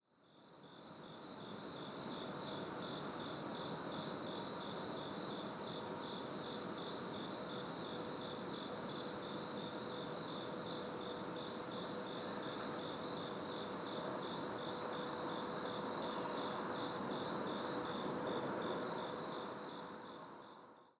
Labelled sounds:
Pale Thrush (Turdus pallidus)
- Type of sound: call, nocturnal flight call
- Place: Tianlin Community, Shanghai, China
- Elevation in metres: 10
- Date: 2022-10-21 05:26